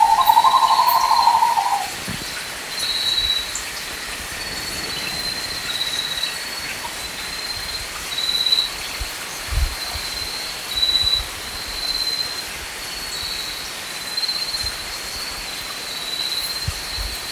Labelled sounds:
Middle American Screech Owl (Megascops guatemalae)
- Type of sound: Agitation, song
- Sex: male
- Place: Arroyo Santa Barbara, Reserva Monte Mojino, Sonora, Mexico
- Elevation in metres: 800
- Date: 2018-12-13 17:30
- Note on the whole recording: We initially used playback for detection, then two males proceeded to have territorial dispute, with one coming close giving this agitated song. Recorded with iPhone XR with Rode Rec app. I used high pass filter, noise reduction, and amplification in Audacity. Same bird as XC461157, XC461158, and XC461159